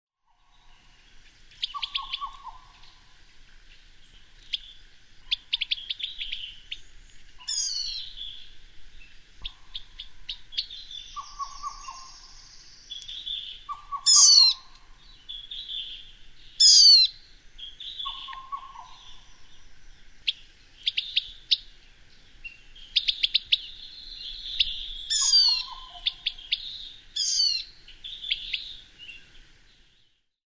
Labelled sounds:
Souimanga Sunbird (Cinnyris sovimanga)
- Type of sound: call
- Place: Andasibe-Mantadia National Park, Toamasina, Madagascar
- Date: 2012-10-26 10:00
- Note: Two call types